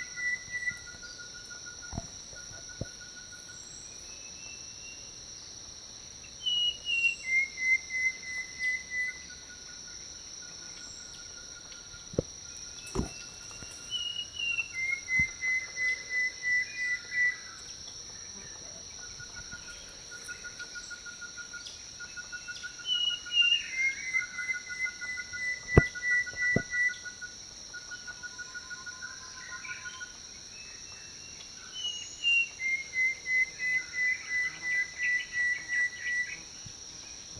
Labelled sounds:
Yellow Longbill (Macrosphenus flavicans)
- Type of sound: song